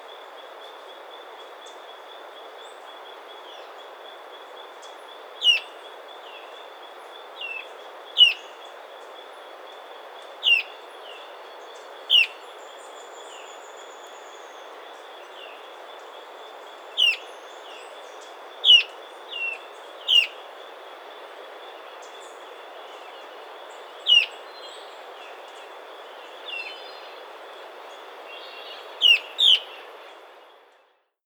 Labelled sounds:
Parker's Antbird (Cercomacroides parkeri)
- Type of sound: call